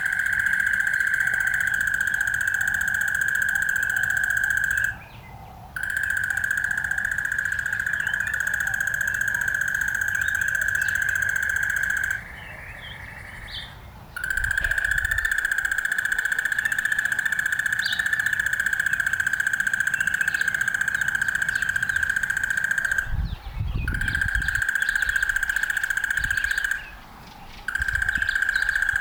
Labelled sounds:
Crested Barbet (Trachyphonus vaillantii)
- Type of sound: call